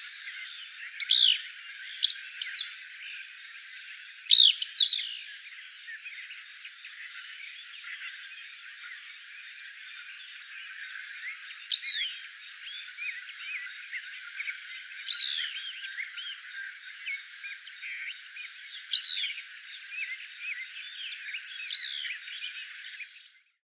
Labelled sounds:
Couch's Kingbird (Tyrannus couchii)
- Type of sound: song